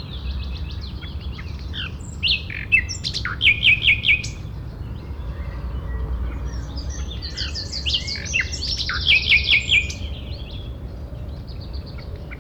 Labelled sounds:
Common Nightingale (Luscinia megarhynchos)
- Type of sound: song